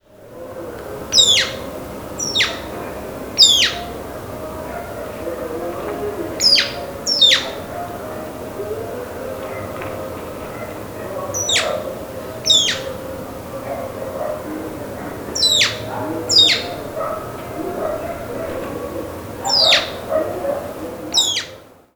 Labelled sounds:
Social Flycatcher (Myiozetetes similis)
- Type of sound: dawn song, song
- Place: Xalapa Enríquez, Xalapa, Veracruz, Mexico
- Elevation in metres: 1400
- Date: 2016-04-20 07:04